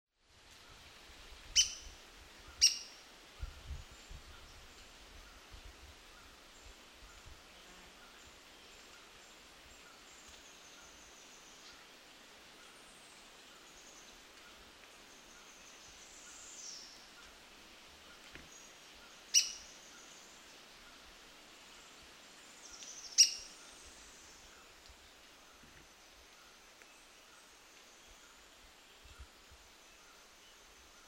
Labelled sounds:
White-throated Spadebill (Platyrinchus mystaceus)
- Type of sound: call
- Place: Bosque del Tolomuco, Pérez Zeledón, San José Province, Costa Rica
- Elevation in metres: 1760
- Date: 2016-07-18 06:09
- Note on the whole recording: Calls delivered from various perches in middle levels of cloudforest